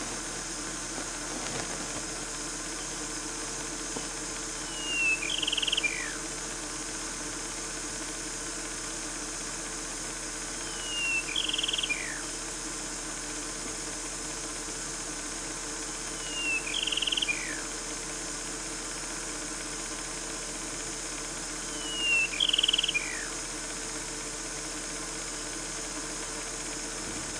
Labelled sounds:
African Rock Pipit (Anthus crenatus)
- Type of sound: song